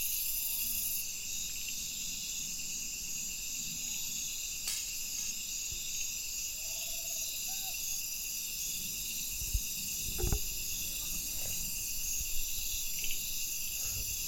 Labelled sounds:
Tropical Screech Owl (Megascops choliba)
- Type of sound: song